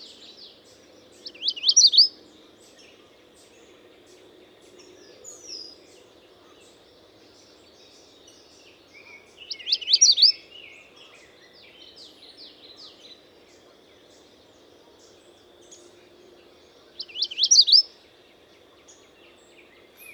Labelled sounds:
Magnolia Warbler (Setophaga magnolia)
- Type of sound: song